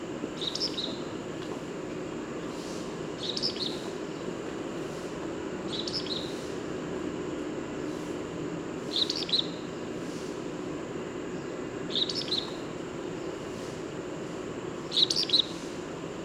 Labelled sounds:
Black Bulbul (Hypsipetes leucocephalus)